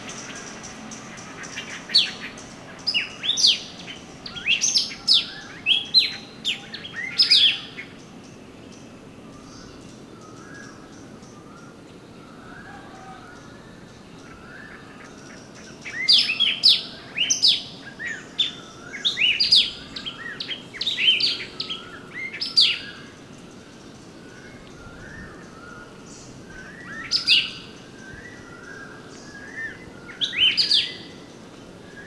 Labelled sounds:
Rufous Limestone Babbler (Gypsophila calcicola)
- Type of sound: song
- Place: Tambon Tha Tum, Amphoe Kaeng Khoi, Chang Wat Saraburi, Thailand
- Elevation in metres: 40
- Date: 2014-03-10 07:15
- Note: 4 birds replying to play-back. On slope with boulders and bushes, below limestone cliffs, northeast of Wat Phra Puttabath temple